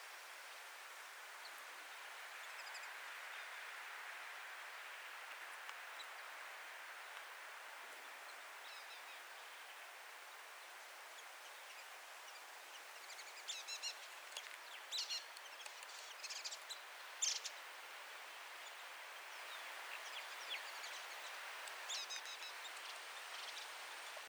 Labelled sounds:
Brown-headed Nuthatch (Sitta pusilla)
- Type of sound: call